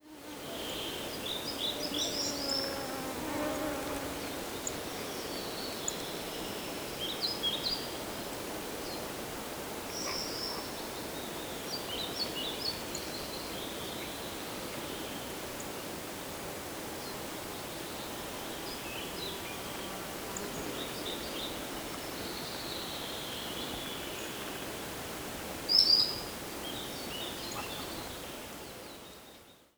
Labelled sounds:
Rustic Bunting (Emberiza rustica)
- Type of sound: call
- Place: Neittävä, Vaala, Kainuu, Finland
- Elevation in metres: 130
- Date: 2023-06-21 05:07